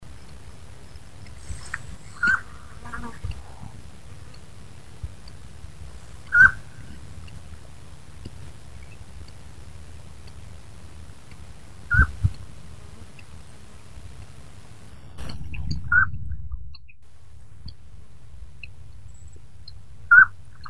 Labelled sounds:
Mountain Quail (Oreortyx pictus)
- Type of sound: call
- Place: Trabuco Canyon, Orange County, California, United States
- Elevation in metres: 600
- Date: 2016-02-23 16:30
- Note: this was originally two sound files about 1 minute apart. Noise level reduction used and normalization process to bring up volume. Bird was in canyon, not able to see